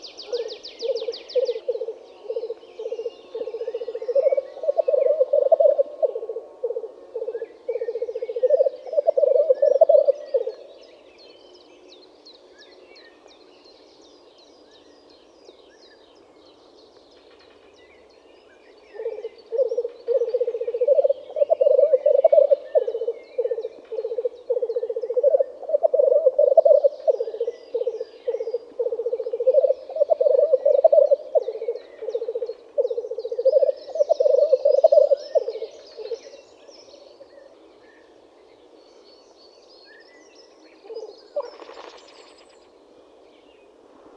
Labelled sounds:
Black Grouse (Lyrurus tetrix)
- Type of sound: call, song
- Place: Parc naturel régional du Vercors (near Lans-en-Vercors), Isere, Auvergne-Rhône-Alpes, France
- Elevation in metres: 1700
- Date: 2022-05-26 07:00